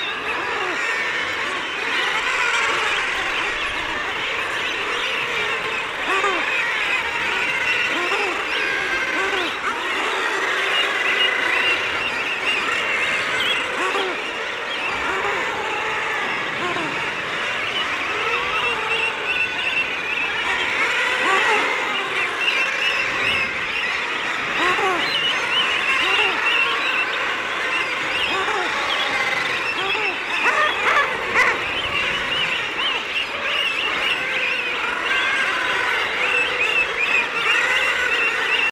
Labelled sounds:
Common Murre (Uria aalge)